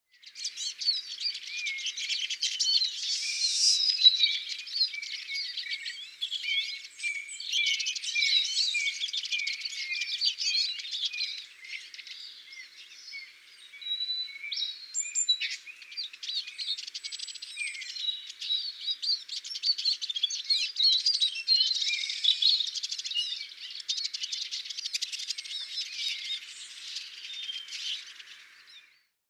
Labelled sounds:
Eurasian Siskin (Spinus spinus)
- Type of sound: song
- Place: Groot Schietveld, Brecht, Antwerpen, Belgium
- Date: 2009-03-14